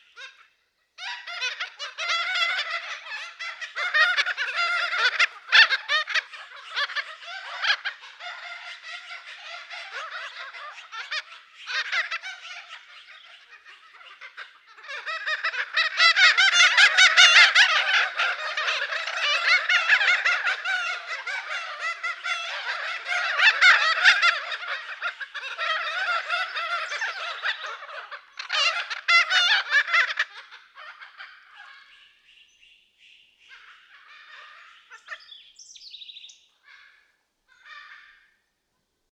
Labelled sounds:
Maroon-fronted Parrot (Rhynchopsitta terrisi)
- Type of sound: call